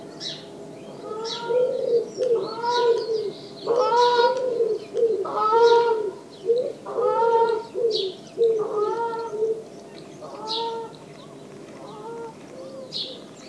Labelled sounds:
Canada Goose (Branta canadensis)
- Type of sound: call, flight call
- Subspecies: canadensis
- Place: Knott End-on-Sea, Fylde, Lancashire, England, United Kingdom
- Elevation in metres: 0
- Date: 2017-04-18 07:24